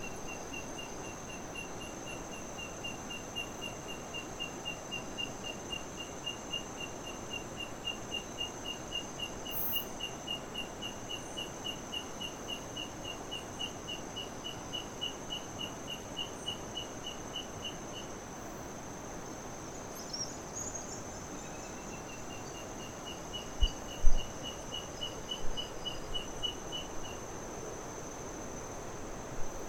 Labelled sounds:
Choco Tapaculo (Scytalopus chocoensis)
- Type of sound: imitation, song, mimicry/imitation
- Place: Pueblo Rico Risaralda, Montezuma road, Colombia
- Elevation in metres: 1350
- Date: 2020-02-12 09:30